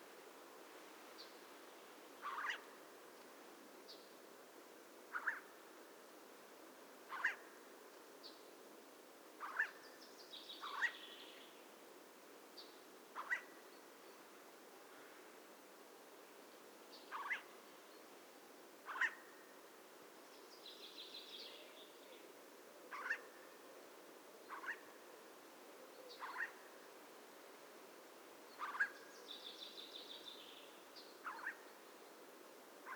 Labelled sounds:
Eurasian Jay (Garrulus glandarius)
- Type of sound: call